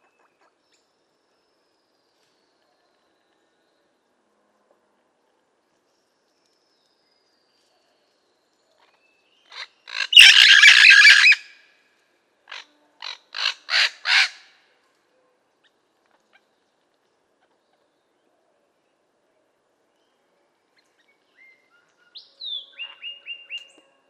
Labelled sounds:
Sinaloa Wren (Thryophilus sinaloa)
- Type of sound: song